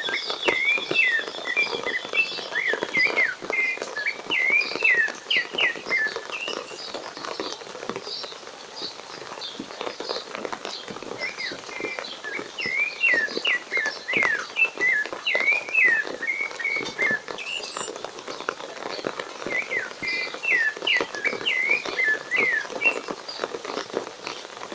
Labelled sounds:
Rufous-bellied Thrush (Turdus rufiventris)
- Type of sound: song